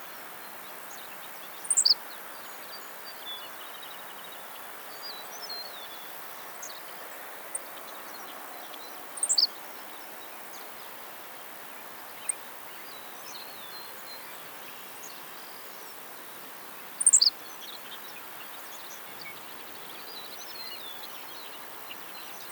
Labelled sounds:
Henslow's Sparrow (Centronyx henslowii)